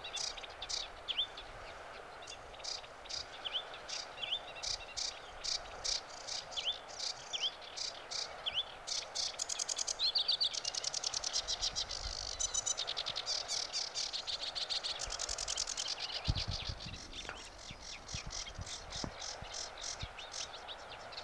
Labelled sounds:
Sedge Warbler (Acrocephalus schoenobaenus)
- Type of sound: song